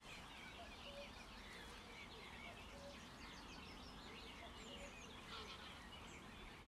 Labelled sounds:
Common Cuckoo (Cuculus canorus)
- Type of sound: song
- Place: Karlstad, Värmlands län, Sweden
- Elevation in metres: 50
- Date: 2020-05-25 05:30